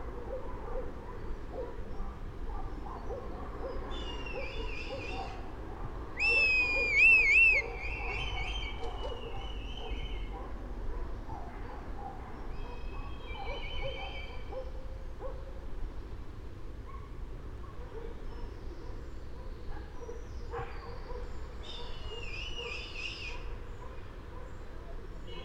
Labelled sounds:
Red Kite (Milvus milvus)
- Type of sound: call